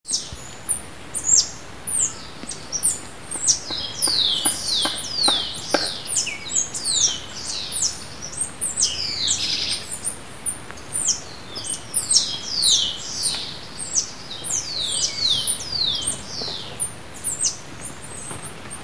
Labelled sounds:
Perija Brushfinch (Arremon perijanus)
- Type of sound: song
- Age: adult
- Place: Vereda San Antonio, Cesar, Colombia
- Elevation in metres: 2200
- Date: 2019-12-07 14:45